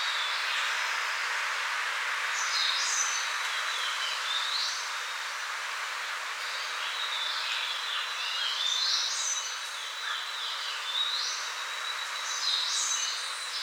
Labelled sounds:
Ruddy Woodcreeper (Dendrocincla homochroa)
- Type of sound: song